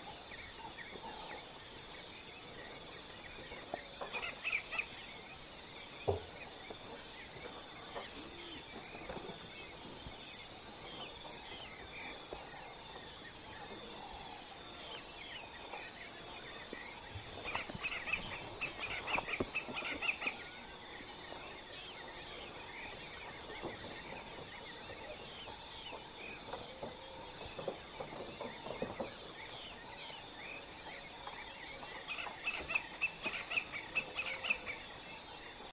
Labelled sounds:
Crested Francolin (Ortygornis sephaena)
- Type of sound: call